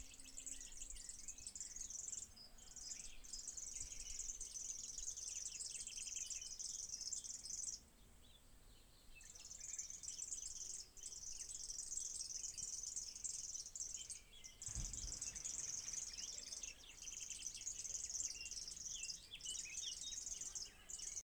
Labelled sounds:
Common Grasshopper Warbler (Locustella naevia)
- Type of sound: song
- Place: Serranía de Ronda (near Ronda), Málaga, Andalucía, Spain
- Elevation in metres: 600
- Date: 2024-04-24 16:30